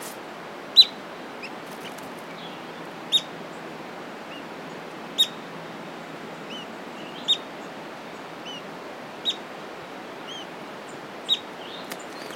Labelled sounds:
Pale-edged Flycatcher (Myiarchus cephalotes)
- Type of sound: call